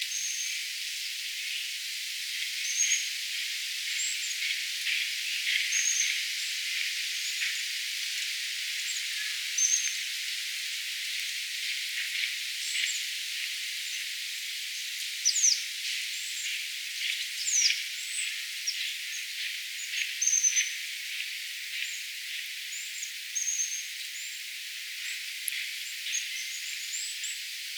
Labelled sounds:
European Crested Tit (Lophophanes cristatus)
- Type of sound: begging call, call
- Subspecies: mitratus
- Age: juvenile
- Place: Frohnau, Berlin, north-eastern part, Germany
- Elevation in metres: 50
- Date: 2015-07-03 14:00
- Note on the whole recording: various calls of several crested tits, presumably including young ones: next to the typical trill call and high pitched contact calls, there is a distinctive type of call similar to a yellow wagtail call e.g. at 0:15 or 1:09